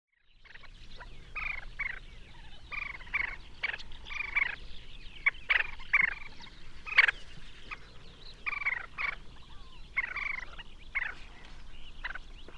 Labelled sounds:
Pallas's Sandgrouse (Syrrhaptes paradoxus)
- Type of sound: call
- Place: Taukum desert, Kazakhstan
- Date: 2023-05-26 06:00